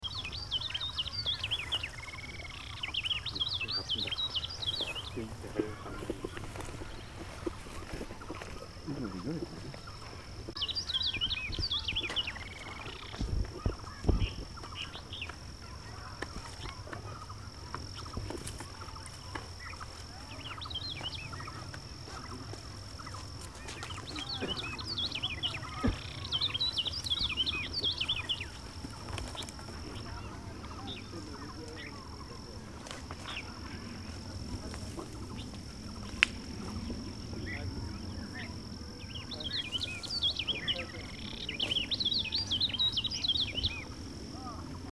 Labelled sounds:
Swamp Grass Babbler (Laticilla cinerascens)
- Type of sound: song
- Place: Dibru-Saikhowa National Park, Assam, India
- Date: 1998-01-03
- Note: bird singing from clump of tall grass. Often split as Swamp Prinia